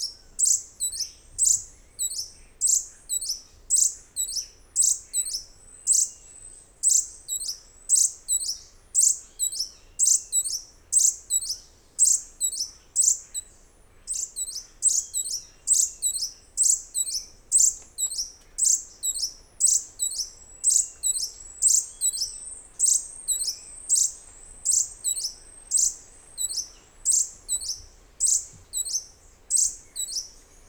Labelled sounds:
Great-billed Hermit (Phaethornis malaris)
- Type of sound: song